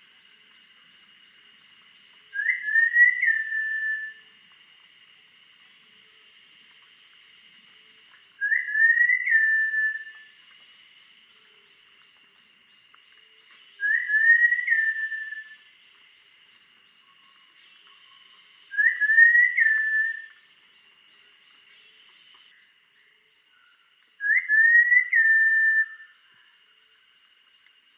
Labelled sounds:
Large Wren-Babbler (Turdinus macrodactylus)
- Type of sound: song